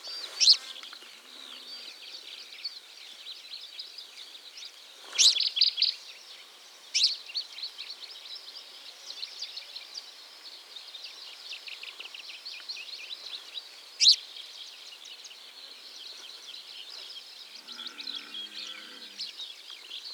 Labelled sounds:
Richard's Pipit (Anthus richardi)
- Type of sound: call, flight call, "duit call"
- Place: Kabansky District, Buryatiya Republits, Russian Federation
- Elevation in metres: 460
- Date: 2019-06-22 05:00